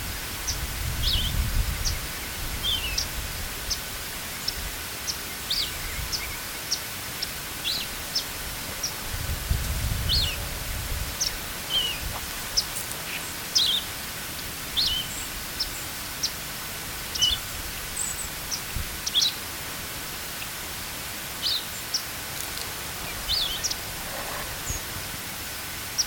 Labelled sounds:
Blue-headed Vireo (Vireo solitarius)
- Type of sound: song, subsong
- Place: Sandy Hook, Monmouth Co., NJ, United States
- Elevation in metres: 0
- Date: 2020-10-09 07:00